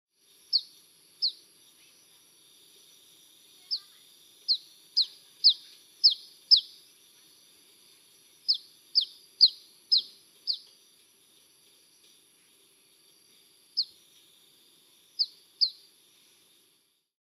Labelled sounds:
Brown-throated Sunbird (Anthreptes malacensis)
- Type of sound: song
- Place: Lodge area. Taman Negara, Pahang, Malaysia
- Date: 2014-06-04 12:00